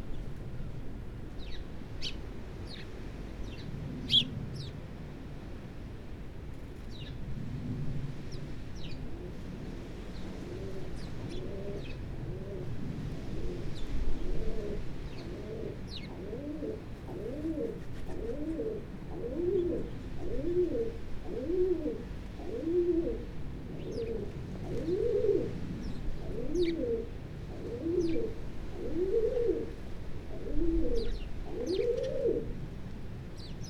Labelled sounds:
House Sparrow (Passer domesticus)
- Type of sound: call